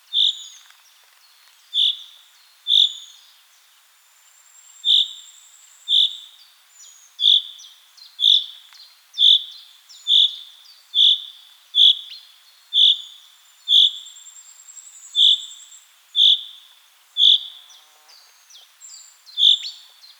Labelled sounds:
Common Chaffinch (Fringilla coelebs)
- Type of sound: call, song
- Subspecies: coelebs
- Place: Charnohorski Chrebet, Rakhivs'kyi district, Zakarpats'ka oblast, Ukraine
- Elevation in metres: 1000
- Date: 2012-06-05 8:59
- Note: so-called "raincall", often used as a simple substitute song